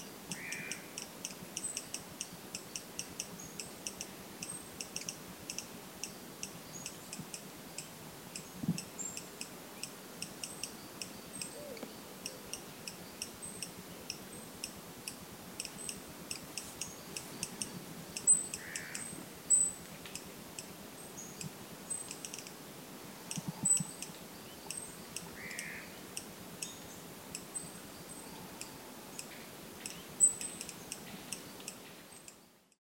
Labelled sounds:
Purple-throated Sunangel (Heliangelus viola)
- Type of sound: call